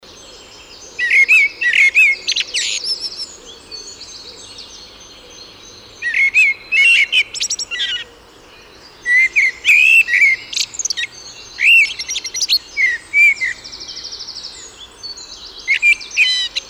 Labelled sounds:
Common Blackbird (Turdus merula)
- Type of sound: song
- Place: Lonnekerberg-West, Enschede, Overijssel, Netherlands
- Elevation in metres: 50
- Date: 2019-03-23 09:03